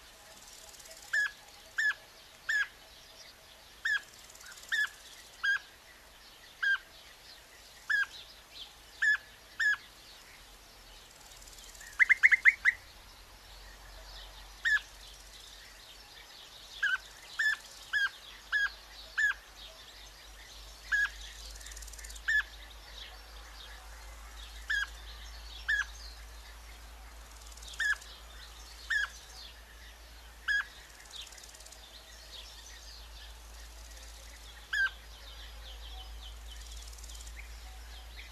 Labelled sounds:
European Bee-eater (Merops apiaster)